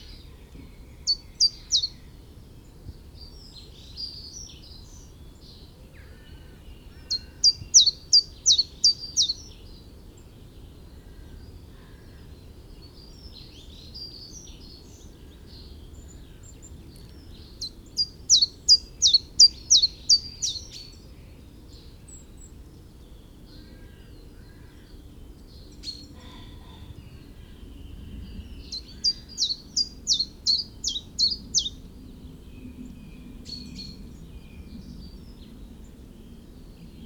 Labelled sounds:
Common Chiffchaff (Phylloscopus collybita)
- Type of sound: song